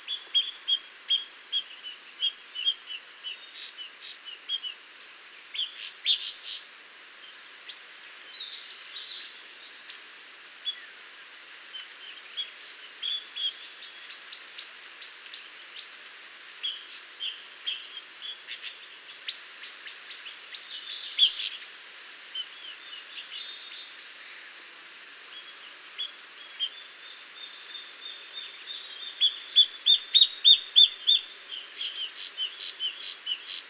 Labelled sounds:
Himalayan Cutia (Cutia nipalensis)